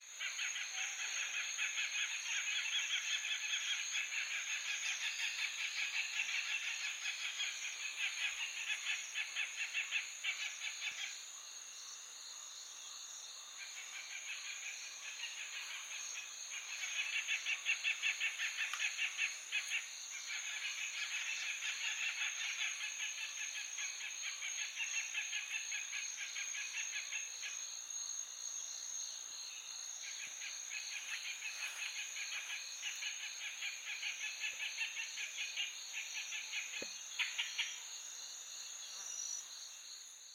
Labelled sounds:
Swamp Palm Bulbul (Thescelocichla leucopleura)
- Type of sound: song
- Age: juvenile
- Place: Forêt d'Ebogo, Nyong-et-So, Cameroon
- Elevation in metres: 650
- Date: 2015-10-17 15:30
- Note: Probably a small family party; bird most promoinently calling in recording probably a juvenile; edge of forest/plantation